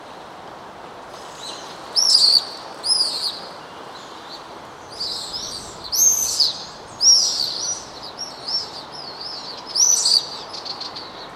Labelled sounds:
Pallid Swift (Apus pallidus)
- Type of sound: flight call
- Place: Le Grau-du-Roi, Gard, Occitanie, France
- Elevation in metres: 0
- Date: 2022-05-24 20:30